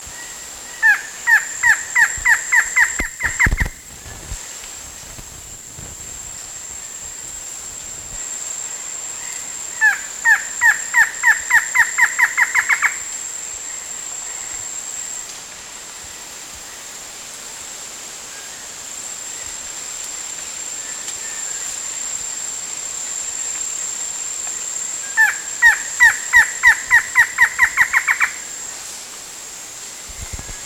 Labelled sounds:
Northern Slaty Antshrike (Thamnophilus punctatus)
- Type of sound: song
- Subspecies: punctatus
- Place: Lower Rio Caura area, Bolivar 50 -, Venezuela
- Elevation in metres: 100
- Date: 1993-11-03